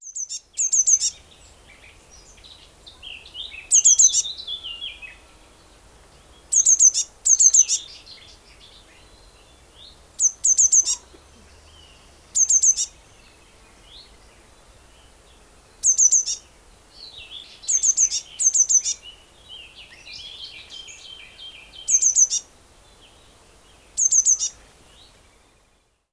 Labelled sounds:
Eurasian Blue Tit (Cyanistes caeruleus)
- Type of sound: call
- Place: Great Britain (near Newport), Newport, Wales, United Kingdom
- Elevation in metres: 10
- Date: 2021-04-20 15:40